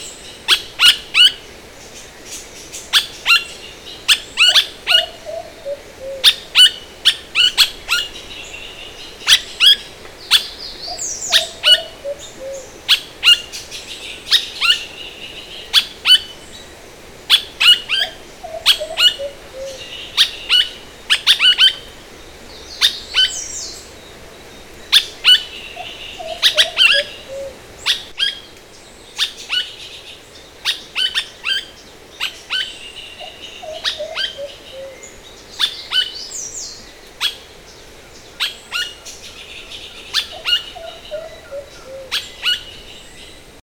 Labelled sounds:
White-eyed Foliage-gleaner (Automolus leucophthalmus)